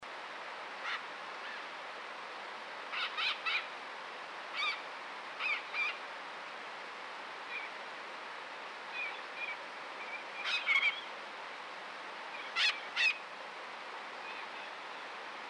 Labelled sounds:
Golden-plumed Parakeet (Leptosittaca branickii)
- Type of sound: call
- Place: Finca La Argentina, vereda Cocora (Quebrada Cardenas), Quindio, Colombia
- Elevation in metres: 3600
- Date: 1998-11-22 15:29